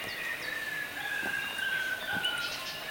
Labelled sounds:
Red-tailed Bristlebill (Bleda syndactylus)
- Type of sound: masl approx song
- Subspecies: woosnami
- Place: Kakamega Forest, Kenya
- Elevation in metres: 1600
- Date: 2023-04-14 08:30